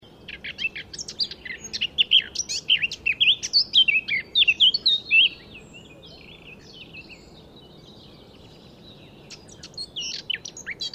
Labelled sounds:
Eurasian Blackcap (Sylvia atricapilla)
- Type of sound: song
- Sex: male
- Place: Torrent del Castell, PN.Montserrat, Spain
- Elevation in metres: 440
- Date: 2015-06-07 09:20